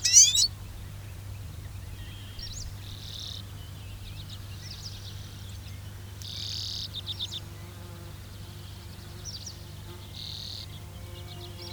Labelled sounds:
Common Redpoll (Acanthis flammea)